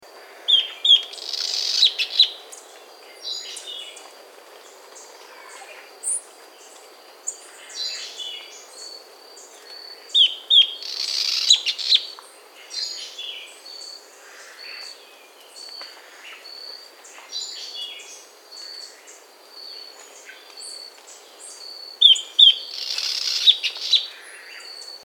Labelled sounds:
Klages's Antbird (Drymophila klagesi)
- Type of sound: song
- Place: Parque Nacional Yacambú, Lara, Venezuela
- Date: 2007-01-14 10:45